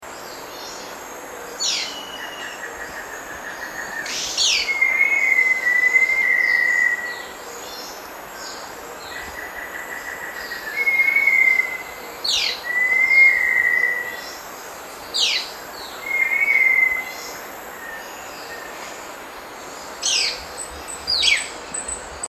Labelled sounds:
Orange-collared Manakin (Manacus aurantiacus)
- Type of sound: call
- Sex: male
- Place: Puntarenas, Costa Rica
- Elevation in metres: 260
- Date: 2019-07-26 06:30